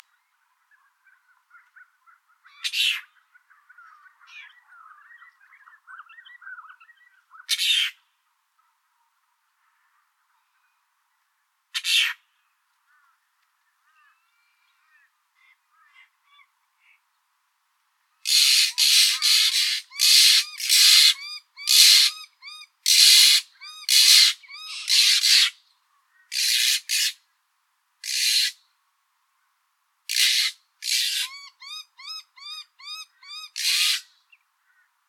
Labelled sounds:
Apostlebird (Struthidea cinerea)
- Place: Coolmunda, Goondiwindi Regional, Queensland, Australia
- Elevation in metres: 320
- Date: 2023-09-29 12:00